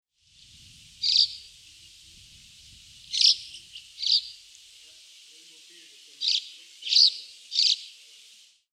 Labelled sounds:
Brown-bellied Swallow (Orochelidon murina)
- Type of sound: call
- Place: Nevada del Ruiz, Caldas/Tolima border region, Colombia
- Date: 2011-02-10 09:00